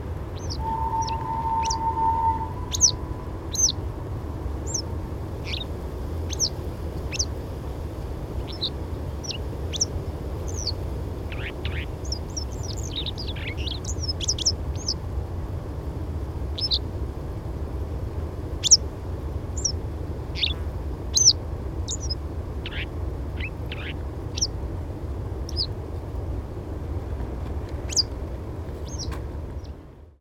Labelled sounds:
Western Yellow Wagtail (Motacilla flava)
- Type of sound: song